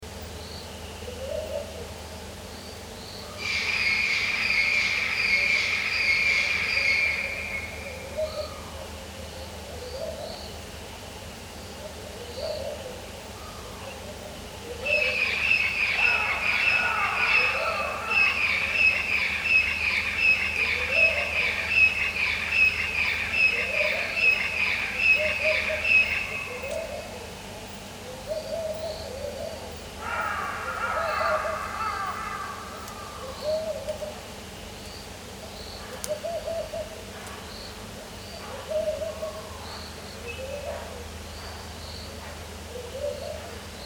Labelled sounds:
Crested Francolin (Ortygornis sephaena)
- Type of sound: song, black-backed jackal
- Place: Hoedspruit, South Africa
- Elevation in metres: 550
- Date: 2020-04-14 05:00